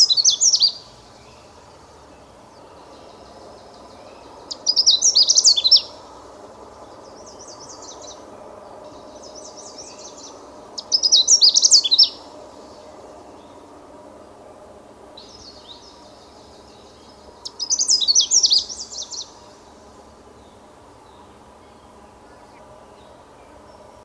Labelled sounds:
Canada Warbler (Cardellina canadensis)
- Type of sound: song